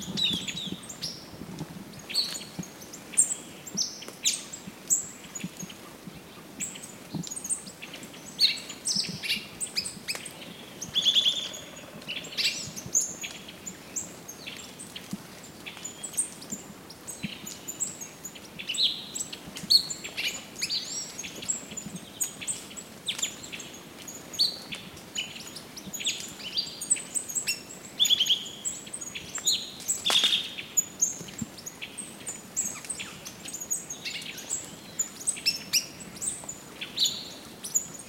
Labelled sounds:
Thick-billed Euphonia (Euphonia laniirostris)